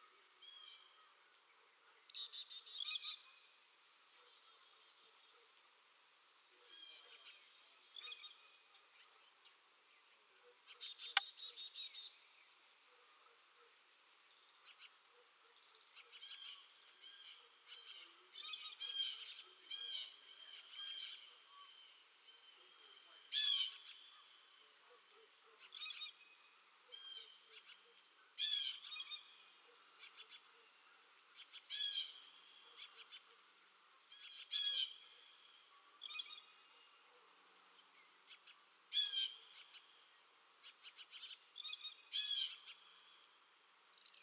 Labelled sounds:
Blue Jay (Cyanocitta cristata)
- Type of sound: call